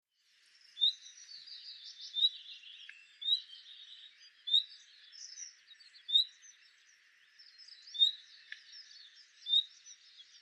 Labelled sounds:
Common Nightingale (Luscinia megarhynchos)